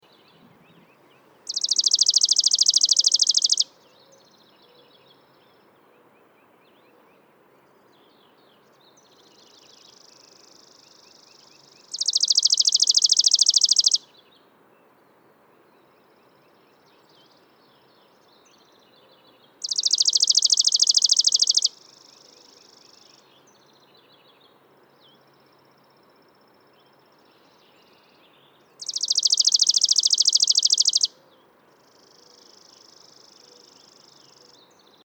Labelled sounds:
Chipping Sparrow (Spizella passerina)
- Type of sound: song
- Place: Taylor Ranch, Placer County, California, United States
- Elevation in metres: 380
- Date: 2017-04-21 09:25